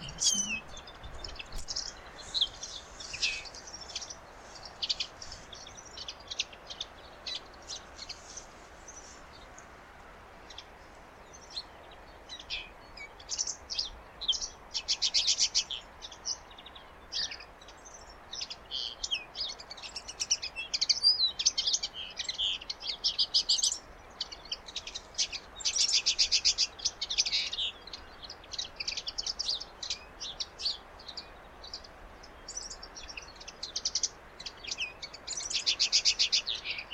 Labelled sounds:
Common Linnet (Linaria cannabina)
- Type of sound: song